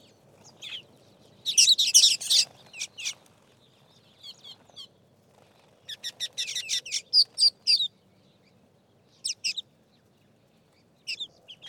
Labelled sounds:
Red-billed Quelea (Quelea quelea)
- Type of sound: call, song
- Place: Inxuba Yethemba Local Municipality (near Mount Zebra National Park), Stormberg District, Eastern Cape, South Africa
- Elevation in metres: 1100
- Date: 2021-01-30 10:00